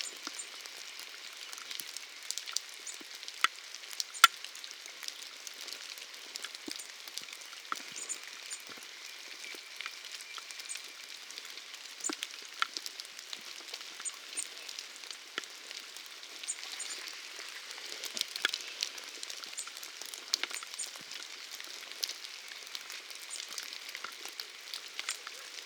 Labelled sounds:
European Robin (Erithacus rubecula)